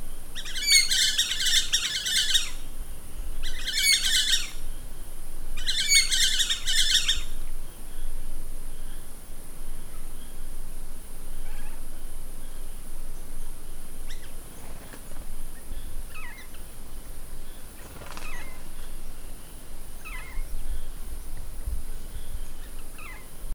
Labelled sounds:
Guadalcanal Honeyeater (Guadalcanaria inexpectata)